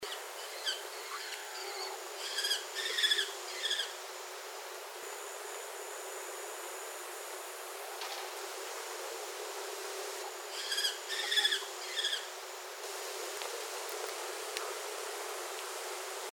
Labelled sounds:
Aplomado Falcon (Falco femoralis)
- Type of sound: call, flight call
- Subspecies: femoralis
- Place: Granja Villa Luz / Guadalupe, Huila, Colombia
- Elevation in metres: 900
- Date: 2021-03-20 14:00